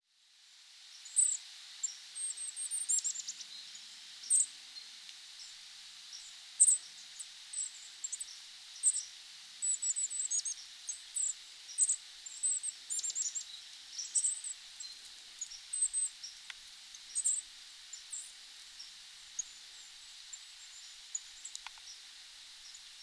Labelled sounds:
Golden-crowned Kinglet (Regulus satrapa)
- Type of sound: call
- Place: Upper Moreland (near Bryn Athyn), Montgomery County, Pennsylvania, United States
- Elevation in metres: 60
- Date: 2023-03-29 10:00